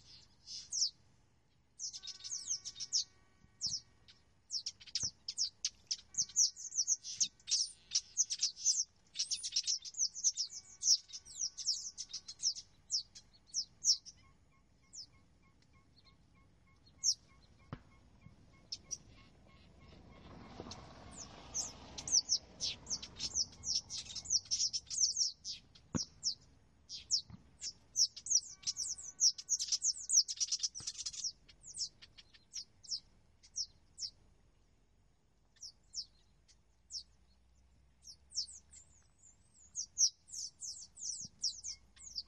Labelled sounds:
Black-headed Weaver (Ploceus melanocephalus)